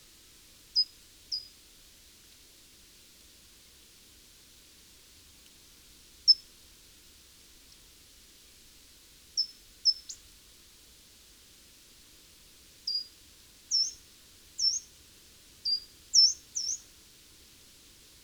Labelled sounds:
Short-toed Treecreeper (Certhia brachydactyla)